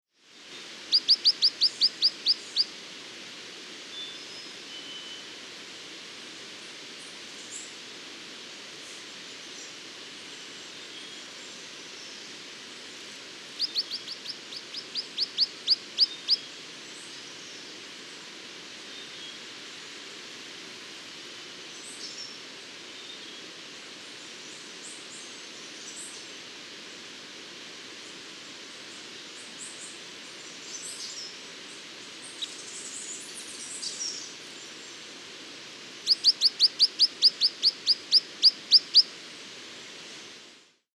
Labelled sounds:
Northern Tufted Flycatcher (Mitrephanes phaeocercus)
- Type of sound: call
- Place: Tapantí NP, Cartago, Costa Rica
- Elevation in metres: 1250
- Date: 2010-03-16 07:15
- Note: (Background: Slaty-backed Nightingale Thrush)